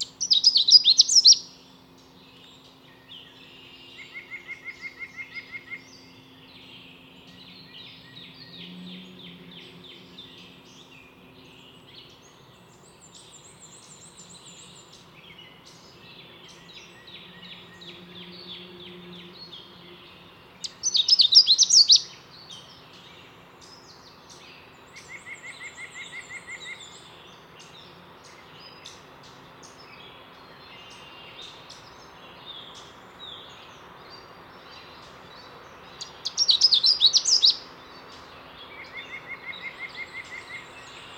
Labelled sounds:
Canada Warbler (Cardellina canadensis)
- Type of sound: song